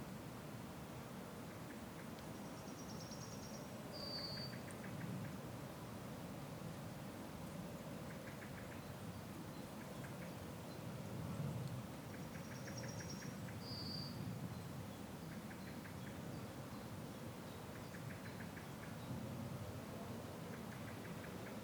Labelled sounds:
Yellowhammer (Emberiza citrinella)